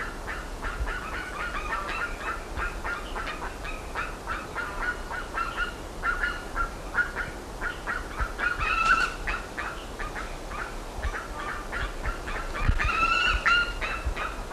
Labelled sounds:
Andean Guan (Penelope montagnii)